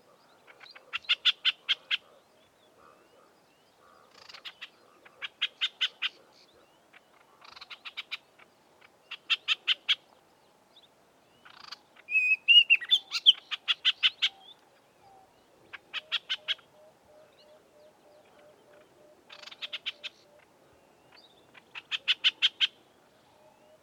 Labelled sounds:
Chestnut-vented Warbler (Curruca subcoerulea)
- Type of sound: song